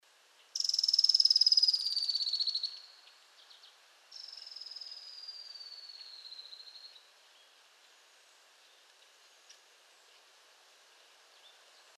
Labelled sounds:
White-striped Woodcreeper (Lepidocolaptes leucogaster)
- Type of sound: song
- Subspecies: umbrosus
- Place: Rancho Santa Barbara, Sonora, Mexico
- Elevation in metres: 1300
- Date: 2018-05-11 05:30
- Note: two birds, one more distant, one song each